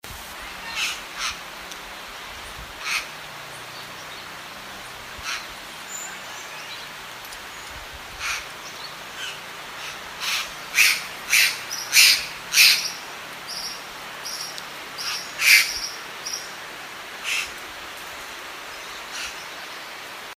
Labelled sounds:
White-throated Magpie-Jay (Calocitta formosa)
- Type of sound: call
- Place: Hotel Castillo del Arenal, El Castillo, Costa Rica
- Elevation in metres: 600
- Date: 2016-07-28 08:00